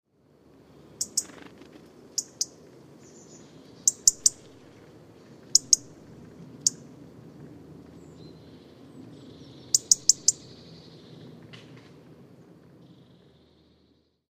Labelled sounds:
European Robin (Erithacus rubecula)
- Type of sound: alarm call
- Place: Viernheimer Heide, Germany
- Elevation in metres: 98
- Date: 2010-08-13 16:10